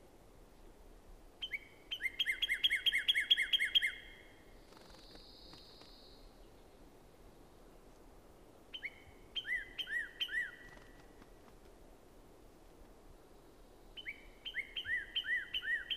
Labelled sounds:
Northern Cardinal (Cardinalis cardinalis)
- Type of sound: call, song
- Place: Bankhead National Forest, Flint Creek Rd., Lawrence County, Alabama, United States
- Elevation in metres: 260
- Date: 2018-03-31 08:00